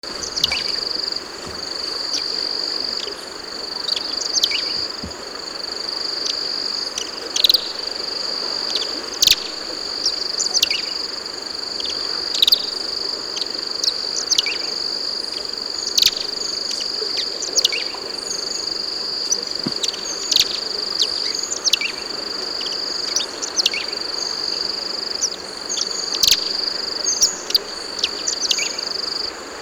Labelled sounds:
White-banded Swallow (Atticora fasciata)
- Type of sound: call
- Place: Villa Carmen Research Station, Peru
- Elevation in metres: 500
- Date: 2018-05-26 11:03
- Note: Three birds perched on a cable across the river